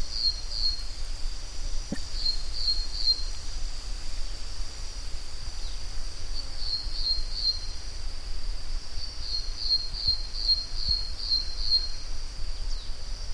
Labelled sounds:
Javan Bush Warbler (Locustella montis)
- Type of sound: song